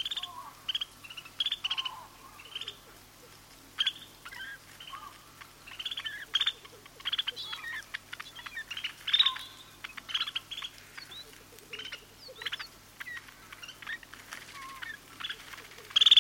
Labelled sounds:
Snow Bunting (Plectrophenax nivalis)